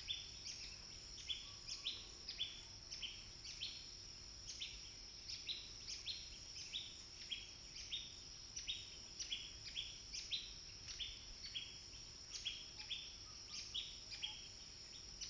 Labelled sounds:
Dusky Myzomela (Myzomela obscura)
- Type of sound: dawn song